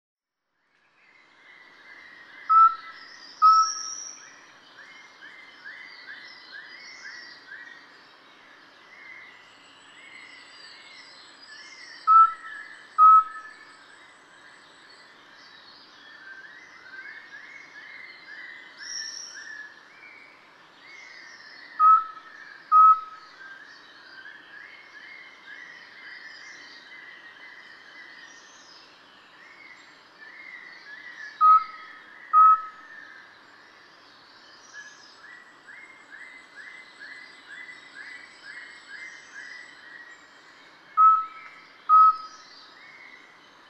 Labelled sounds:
Mountain Scops Owl (Otus spilocephalus)